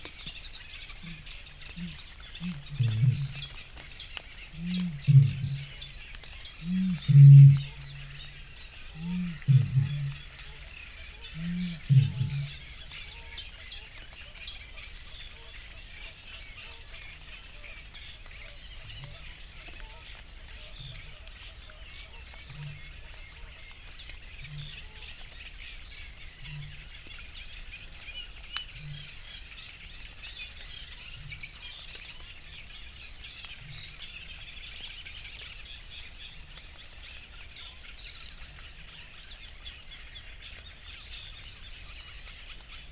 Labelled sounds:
Eurasian Bittern (Botaurus stellaris)
- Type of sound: song
- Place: Mendip District (near Westhay), Somerset, England, United Kingdom
- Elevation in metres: 0
- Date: 2017-05-14 05:13